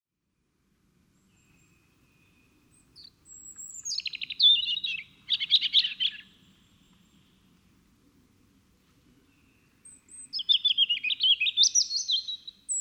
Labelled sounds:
European Robin (Erithacus rubecula)
- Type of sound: song
- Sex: male
- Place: Gmina Leoncin (near Stare Polesie), nowodworski, mazowieckie, Poland
- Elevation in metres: 70
- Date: 2018-03-30 19:00